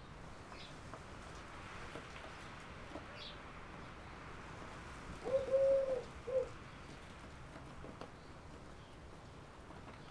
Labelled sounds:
Eurasian Collared Dove (Streptopelia decaocto)
- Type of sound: call